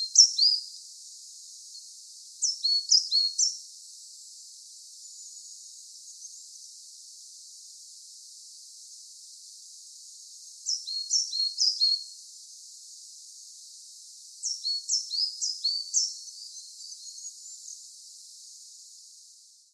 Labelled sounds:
Coal Tit (Periparus ater)
- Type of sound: song